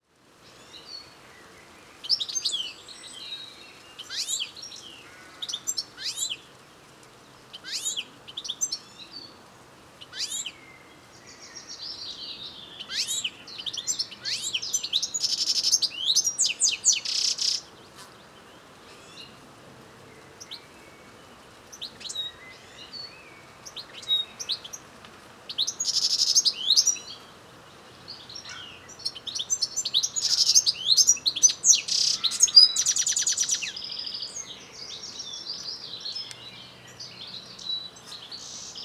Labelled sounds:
European Goldfinch (Carduelis carduelis)
- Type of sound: song
- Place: Near Meltham, West Yorkshire, England, United Kingdom
- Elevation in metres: 220
- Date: 2023-05-15 11:41